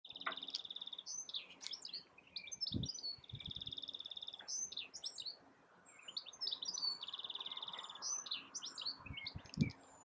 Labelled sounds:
European Goldfinch (Carduelis carduelis)
- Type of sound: song
- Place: Münster-Geschinen, Goms, Wallis, Switzerland
- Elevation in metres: 1300
- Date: 2017-06-13 15:00